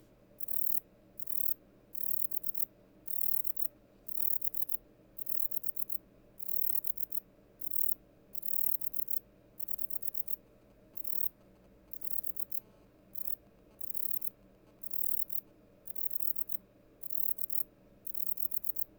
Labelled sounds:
Bicolorana bicolor
- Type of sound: calling song
- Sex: male
- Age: adult
- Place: W Stara Planina Mts., under Kom tourist hostel (new), Bulgaria
- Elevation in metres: 1250
- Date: 2010-10-03 21:10
- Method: studio recording